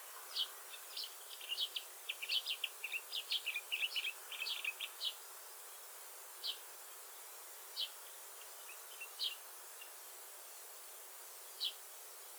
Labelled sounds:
Eurasian Tree Sparrow (Passer montanus)